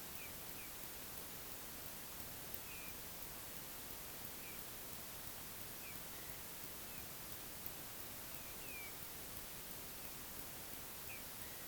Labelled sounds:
Eurasian Bullfinch (Pyrrhula pyrrhula)